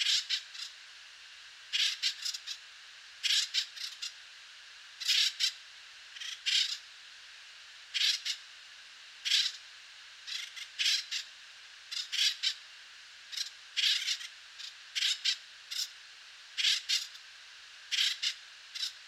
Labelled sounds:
Acorn Woodpecker (Melanerpes formicivorus)
- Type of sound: song